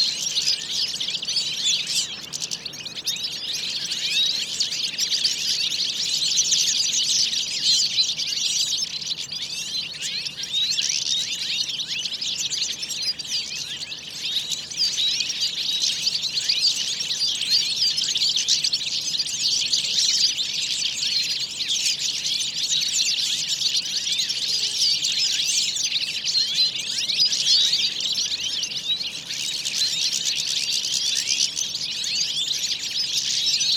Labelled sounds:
European Goldfinch (Carduelis carduelis)
- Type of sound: song